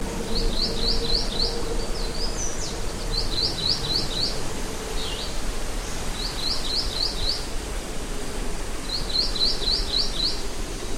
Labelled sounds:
Rufous-crowned Greenlet (Hylophilus poicilotis)
- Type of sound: song
- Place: Estação Ecológica Mata Preta, Abelardo Luz, Santa Catarina, Brazil
- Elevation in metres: 950
- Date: 2014-02-03 08:00